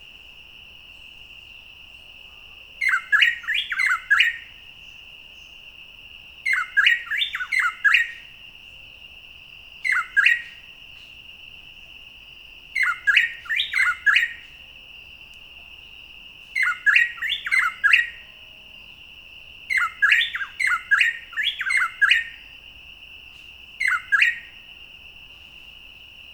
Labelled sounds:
Rosy Thrush-tanager (Rhodinocichla rosea)
- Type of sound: song